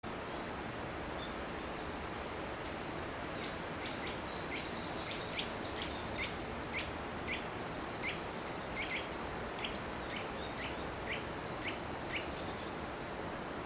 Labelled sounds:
Eurasian Nuthatch (Sitta europaea)
- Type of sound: call
- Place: Cheboksary, gorod Cheboksary, Республика Чувашская - Чувашия, Russian Federation
- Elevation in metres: 190
- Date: 2014-07-17 14:00